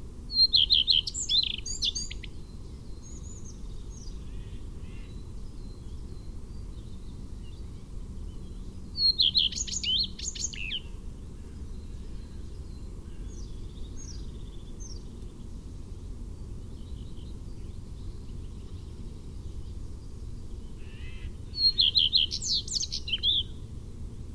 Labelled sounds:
Common Redstart (Phoenicurus phoenicurus)